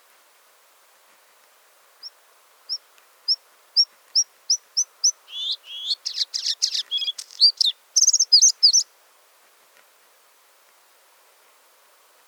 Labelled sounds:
Bluethroat (Luscinia svecica)